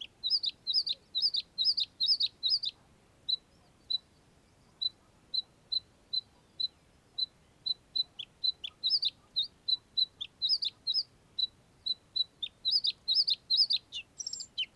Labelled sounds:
Bluethroat (Luscinia svecica)
- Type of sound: song